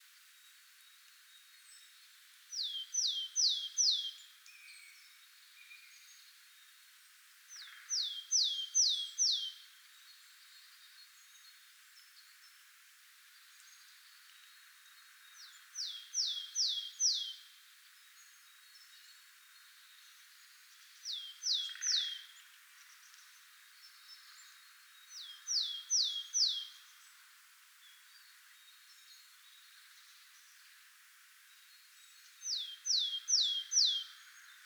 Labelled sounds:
Willow Tit (Poecile montanus)
- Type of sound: song
- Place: Erp - Goorsche bossen, Netherlands
- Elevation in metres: 20
- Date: 2014-03-04 14:41